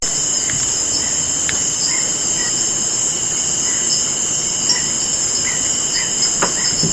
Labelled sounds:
Black-necked Stilt (Himantopus mexicanus)
- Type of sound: call, flight call
- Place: Roland's Garden Guesthouse, Guanaja, Bay Islands, Honduras
- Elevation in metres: 30
- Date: 2017-04-06 22:00
- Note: This was a very loud call. Unfortunately the bird was far away by the time I got the recorder out. It started out to my right and flew over towards the left towards the swamp. Sounds almost like frogs, but it clearly was a bird in flight